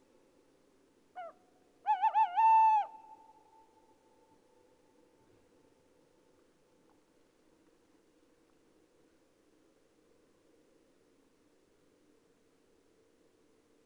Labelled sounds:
Tawny Owl (Strix aluco)
- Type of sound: song